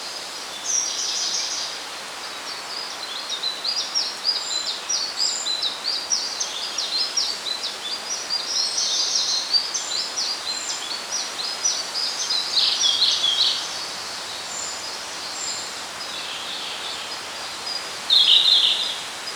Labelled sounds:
Common Chiffchaff (Phylloscopus collybita)
- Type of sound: song
- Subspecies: tristis
- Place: Slyudyansky District, Buryatia, Russian Federation
- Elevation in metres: 500
- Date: 2019-06-20 05:00